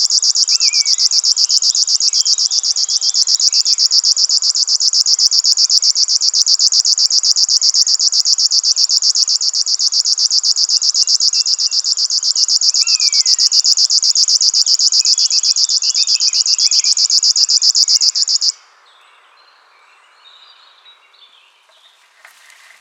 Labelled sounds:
River Warbler (Locustella fluviatilis)
- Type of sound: song